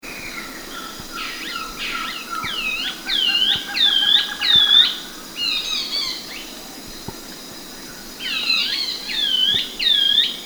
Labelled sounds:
Band-tailed Antwren (Myrmotherula urosticta)
- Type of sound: chamado e canto
- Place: RPPN Estação Veracel, Porto Seguro-BA, Bahia, Brazil
- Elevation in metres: 80
- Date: 2016-09-14 06:40